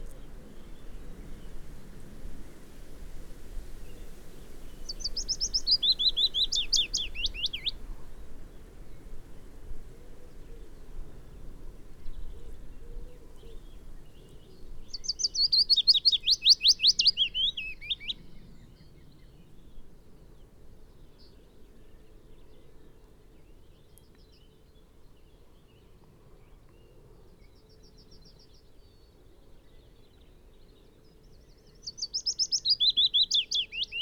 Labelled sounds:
Willow Warbler (Phylloscopus trochilus)
- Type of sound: song